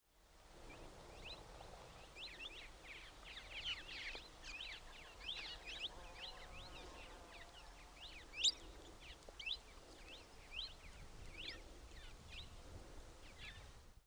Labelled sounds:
Mongolian Finch (Bucanetes mongolicus)
- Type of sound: call
- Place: Chandmani, Khovd, Mongolia
- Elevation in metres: 2700
- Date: 2022-09-07 10:30